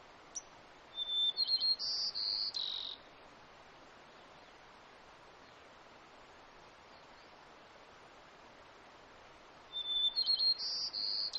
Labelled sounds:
White-crowned Sparrow (Zonotrichia leucophrys)
- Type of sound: song